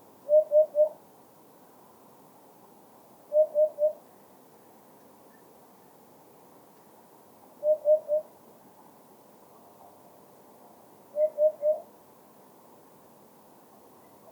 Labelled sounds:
Eurasian Hoopoe (Upupa epops)
- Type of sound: song